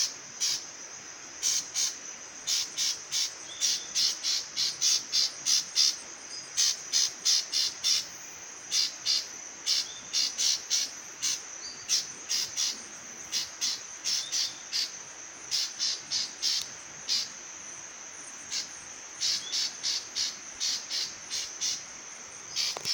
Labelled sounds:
Bay Wren (Cantorchilus nigricapillus)
- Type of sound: alarm call